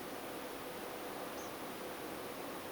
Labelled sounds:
Tree Pipit (Anthus trivialis)
- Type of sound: flight call, nocturnal flight call
- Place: Wijk bij Duurstede, Utrecht, Netherlands
- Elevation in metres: 4
- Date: 2019-04-19 5:04